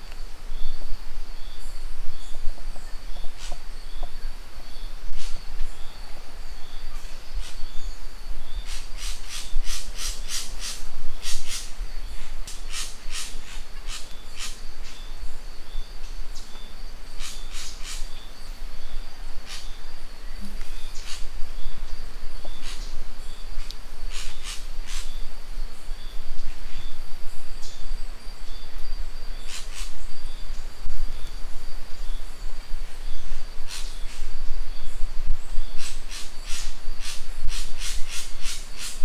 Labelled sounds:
Red-throated Ant Tanager (Habia fuscicauda)
- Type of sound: call